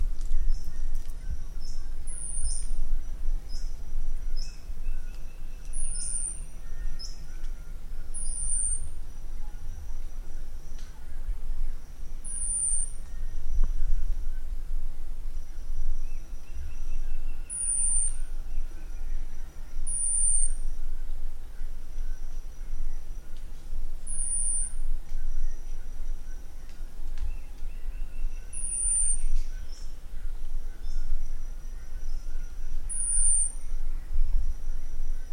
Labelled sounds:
Rufous-throated Sapphire (Hylocharis sapphirina)
- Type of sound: call
- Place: Portel, Portel, Pará, Brazil
- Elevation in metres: 10
- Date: 2015-11-24 06:30